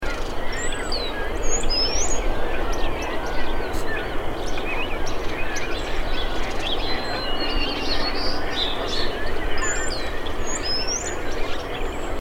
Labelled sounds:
Brown-headed Cowbird (Molothrus ater)